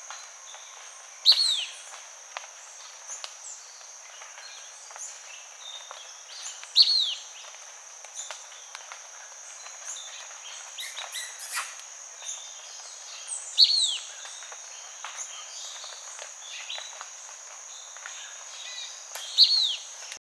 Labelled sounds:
Blackish Pewee (Contopus nigrescens)
- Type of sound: song